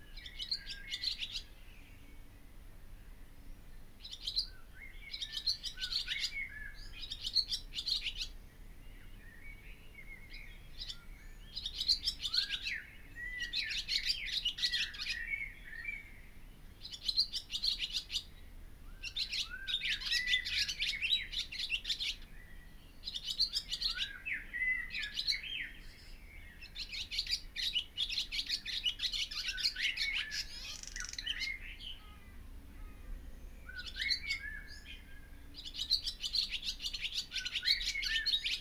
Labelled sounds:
Barn Swallow (Hirundo rustica)
- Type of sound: song